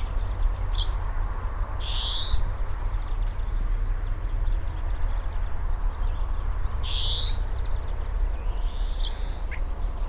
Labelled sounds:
European Greenfinch (Chloris chloris)